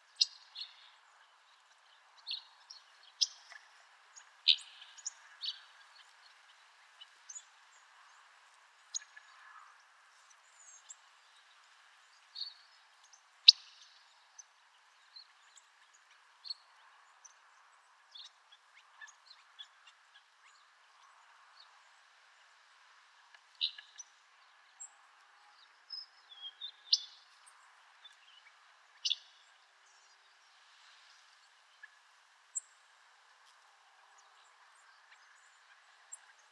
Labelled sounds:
Dickcissel (Spiza americana)
- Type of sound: call